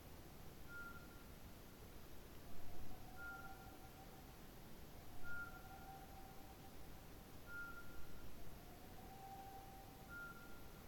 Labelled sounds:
Eurasian Pygmy Owl (Glaucidium passerinum)
- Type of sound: song